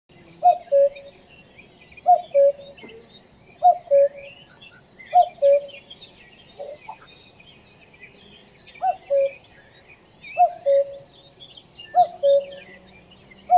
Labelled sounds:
Common Cuckoo (Cuculus canorus)
- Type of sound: song
- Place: Dahme-Spreewald (near Heidesee), Brandenburg, Germany
- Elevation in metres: 40
- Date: 2016-05-11 04:45